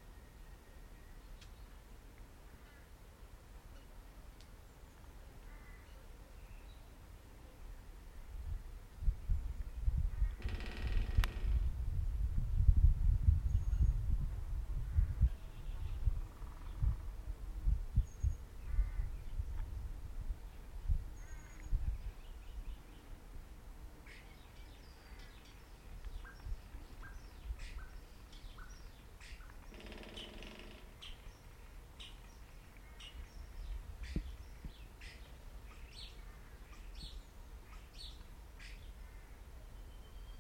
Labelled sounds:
Syrian Woodpecker (Dendrocopos syriacus)